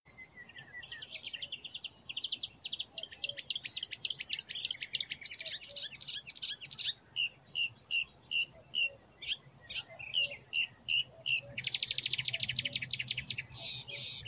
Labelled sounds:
Marsh Warbler (Acrocephalus palustris)
- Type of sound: song
- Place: Beravci, Općina Velika Kopanica, Brodsko-posavska županija, Croatia
- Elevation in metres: 80
- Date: 2021-05-24 06:00